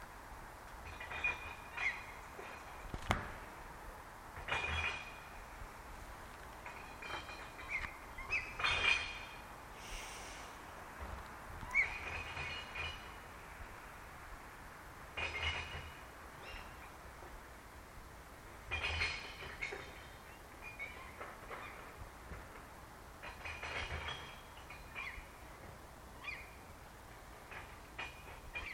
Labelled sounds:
Tawny Owl (Strix aluco)
- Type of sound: call